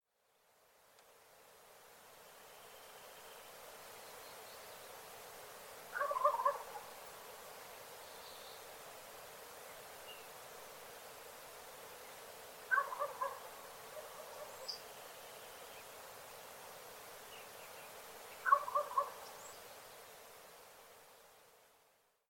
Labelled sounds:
Wild Turkey (Meleagris gallopavo)
- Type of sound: call
- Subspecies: mexicana
- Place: East Turkey Creek, Chiricahua Mountains, Coronado National Forest, Cochise County, Arizona, United States
- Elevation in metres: 2000
- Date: 2017-05-11 07:00
- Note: Gould's Wild Turkey, subspecies 'mexicana'. At junction of FS42 and Paradise Road at about 6440 ft. (2000m)